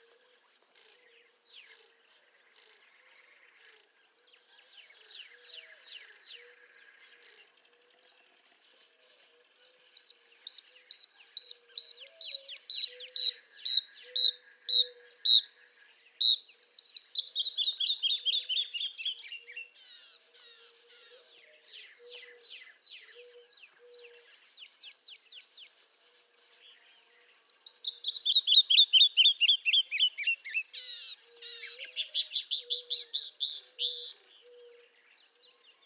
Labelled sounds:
Canyon Wren (Catherpes mexicanus)